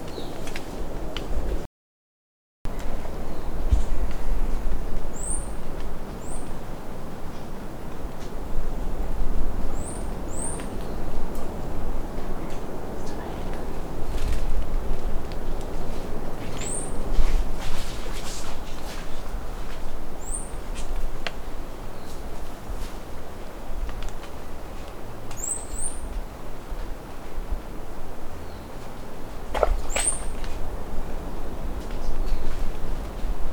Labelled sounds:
Black-chested Fruiteater (Pipreola lubomirskii)
- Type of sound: call